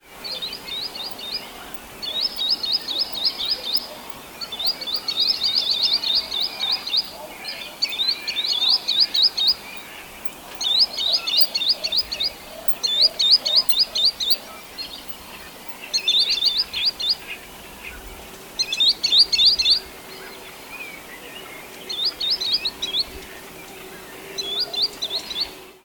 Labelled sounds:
Green Sandpiper (Tringa ochropus)
- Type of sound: call
- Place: Tenero, Locarno, Ticino, Switzerland
- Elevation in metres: 190
- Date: 2021-04-24 20:00
- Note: Behavior: group of birds roosting in wetland calls as the night falls. Modification: slight noise reduction, normalization and filter curve high pass filtering, fade in / out with Audacity